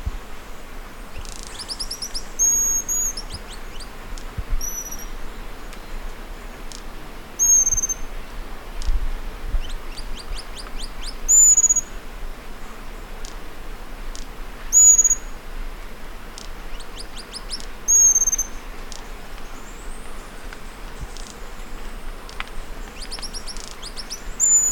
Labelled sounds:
Bronze-olive Pygmy Tyrant (Pseudotriccus pelzelni)